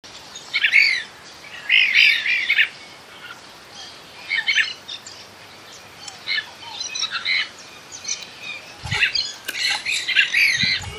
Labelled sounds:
Swainson's Flycatcher (Myiarchus swainsoni)
- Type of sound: song
- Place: Reserva do Setor Sítio de Recreio Caraíbas-Goiânia, Goiás, Brazil
- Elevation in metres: 750
- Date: 2018-12-03 9:01